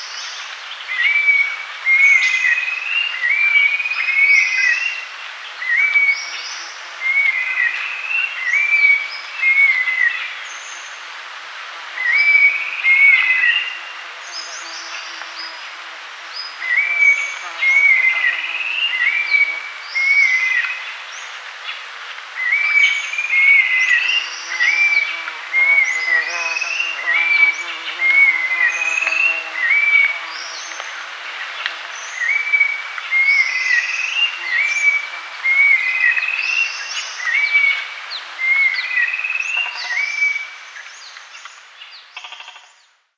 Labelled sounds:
Falcated Wren-Babbler (Ptilocichla falcata)
- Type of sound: song